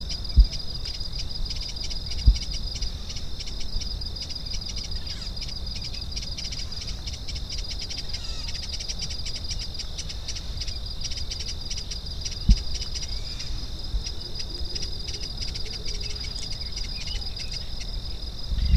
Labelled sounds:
Paddyfield Warbler (Acrocephalus agricola)
- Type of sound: call
- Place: Nalchity Upazila, Jhalokati District, Barisal Division, Bangladesh
- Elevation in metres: 10
- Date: 2018-12-22 08:00